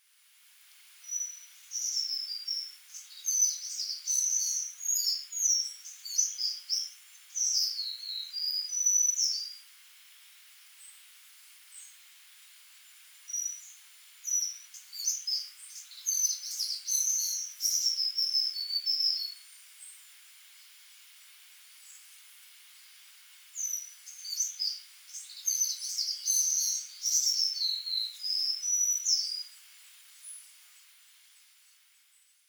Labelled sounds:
White-gorgeted Flycatcher (Anthipes monileger)
- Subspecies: leucops
- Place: Tad Fane, Paksong KM38, Champasak, Laos
- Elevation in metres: 950
- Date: 2021-03-20 17:20
- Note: Singing late afternoon in forest on steep slope; ID based on song (species was seen in the area; probably different from XC631479 which was a few 100m away from this one)